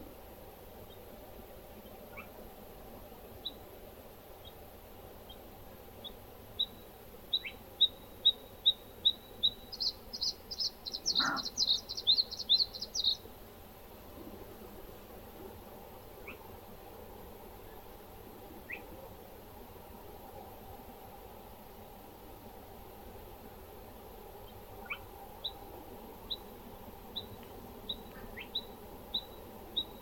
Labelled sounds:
Bluethroat (Luscinia svecica)
- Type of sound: song